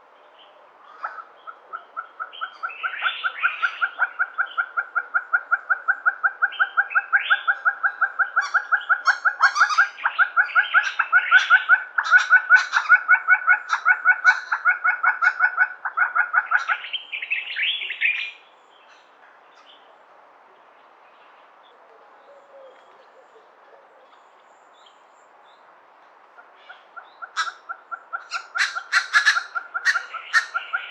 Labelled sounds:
Western Red-billed Hornbill (Tockus kempi)
- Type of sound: song